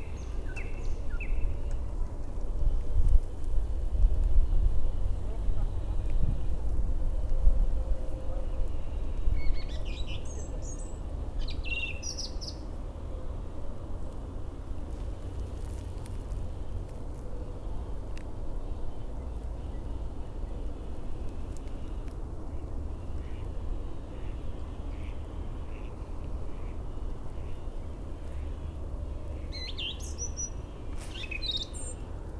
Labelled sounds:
Song Thrush (Turdus philomelos)
- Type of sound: song